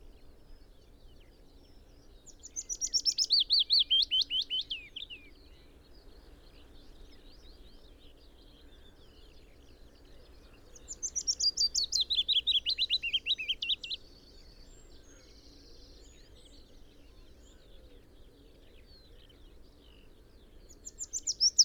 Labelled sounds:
Willow Warbler (Phylloscopus trochilus)
- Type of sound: song
- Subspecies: trochilus
- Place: Ryedale District, (near Weaverthorpe), North Yorkshire, England, United Kingdom
- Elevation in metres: 90
- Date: 2020-05-02 05:45